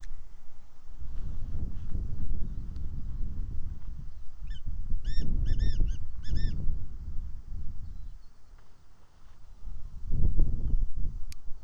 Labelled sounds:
Black Francolin (Francolinus francolinus)
- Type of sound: song
- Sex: male
- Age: adult
- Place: Mandria, Paphos, Cyprus
- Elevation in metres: 10
- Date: 2023-03-28 08:30